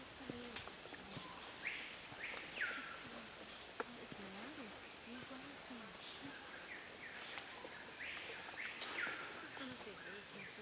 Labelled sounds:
Screaming Piha (Lipaugus vociferans)
- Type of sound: song
- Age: adult
- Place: Feliz Natal, Fazenda Bahia, Mato Grosso, Brazil
- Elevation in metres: 360
- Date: 2023-02-22 9:26
- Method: in the hand